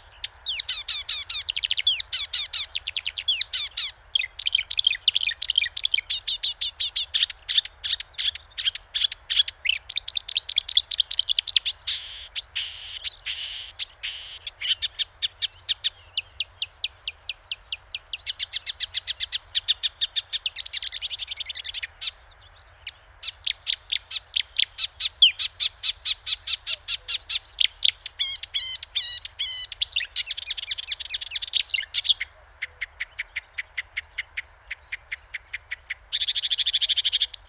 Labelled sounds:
Marsh Warbler (Acrocephalus palustris)
- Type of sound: song